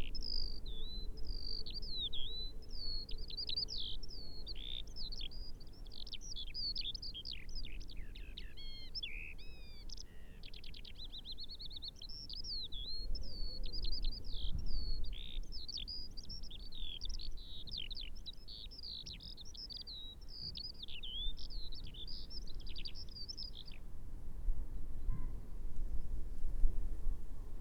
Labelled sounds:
Eurasian Skylark (Alauda arvensis)
- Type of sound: song